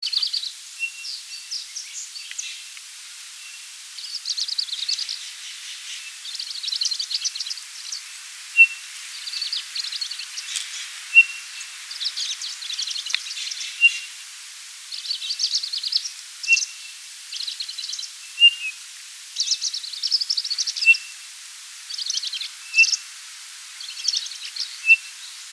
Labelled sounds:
Townsend's Solitaire (Myadestes townsendi)
- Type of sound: call
- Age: adult
- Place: Camp Polk Meadow Preserve, Sisters, Deschutes County, Oregon, United States
- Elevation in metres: 900
- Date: 2020-02-29 09:46